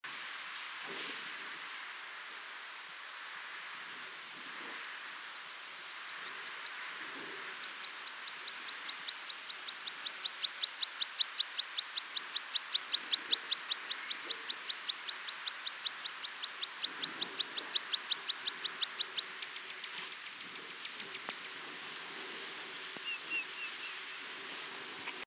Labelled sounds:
Meadow Pipit (Anthus pratensis)
- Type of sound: flight call, song
- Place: Gmina Lutowiska, Bieszczady County, Podkarpackie Voivodeship, Poland
- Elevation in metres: 1200
- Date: 2013-04-30 17:00
- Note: Riverside meadows in the beginning of mountain stream Highest habitat of species in this part of Carpathian Mountains - Bieszczady